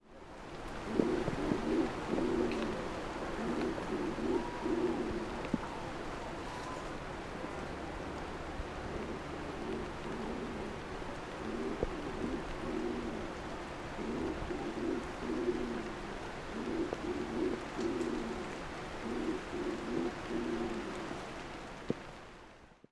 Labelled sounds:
Trocaz Pigeon (Columba trocaz)
- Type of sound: song
- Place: São Vicente, Madeira, Madeira, Portugal
- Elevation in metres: 320
- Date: 2016-09-25 17:20